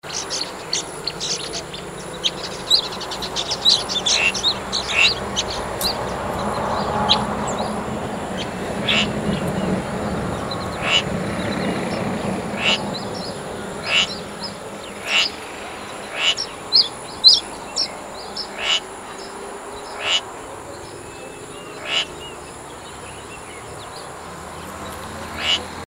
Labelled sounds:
Bronze Mannikin (Spermestes cucullata)
- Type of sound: call
- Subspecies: cucullata
- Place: Edea, Cameroon
- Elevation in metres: 40
- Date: 2012-03-25
- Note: Several birds moving around in some tall grass next to a restaurant. Frog calling from a well